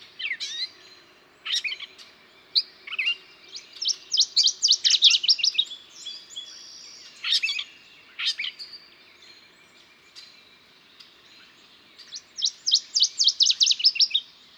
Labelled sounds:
Northern Waterthrush (Parkesia noveboracensis)
- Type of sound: song